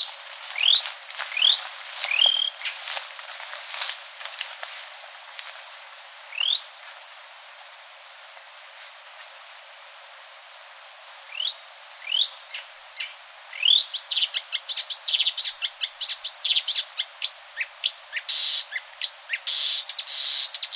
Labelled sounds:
Marsh Warbler (Acrocephalus palustris)